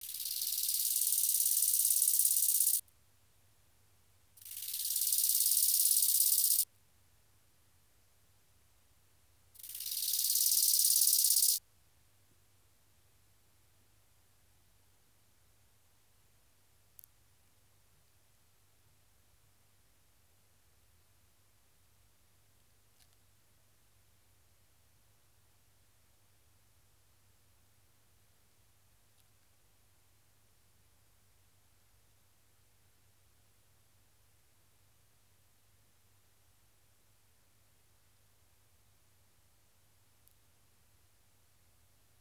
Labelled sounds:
Chorthippus biguttulus
- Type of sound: calling song
- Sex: male
- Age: adult
- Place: Terletse Heide, Netherlands
- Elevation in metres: 80
- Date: 1993-09-03
- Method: studio recording
- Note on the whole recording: 1m+v,roep lich.kontakt, 24,4°C, setting:3